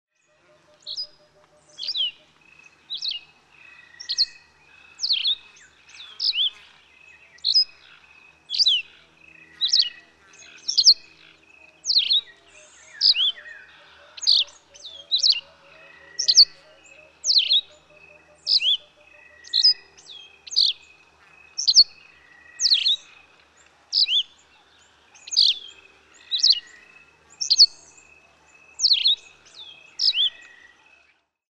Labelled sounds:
Wood Pipit (Anthus nyassae)
- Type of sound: song
- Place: Jellis' Farm (Lazy J Ranch), Lusaka, Zambia
- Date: 2016-09-24 07:30